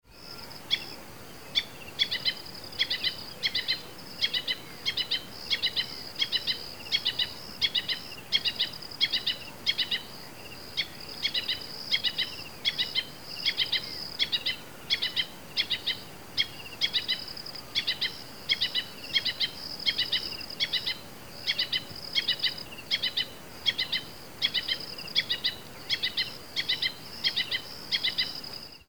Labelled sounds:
Trilling Cisticola (Cisticola woosnami)
- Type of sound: call
- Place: Gembe Hills, Kenya
- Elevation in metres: 1500
- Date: 2017-11-27 09:40
- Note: Previously misidentified as C. emini, which is alongside woosnami in at this location